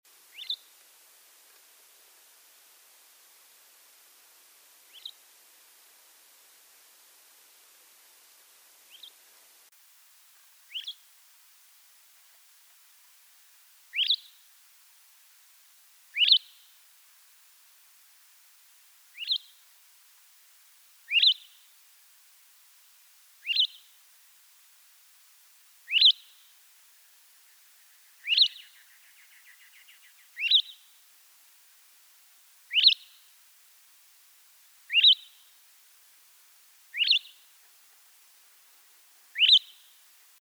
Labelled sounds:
LeConte's Thrasher (Toxostoma lecontei)
- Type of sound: call
- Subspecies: arenicola
- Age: adult
- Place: N of Laguna Manuela, Ensenada, Baja California, Mexico
- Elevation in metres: 0
- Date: 2021-04-22 09:17
- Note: different from any recorded before; interval shortened at 0:09, same individual (or at least territory), now seen, calling from a half meter up on a shrub in sandy desert; (this is individual no 3)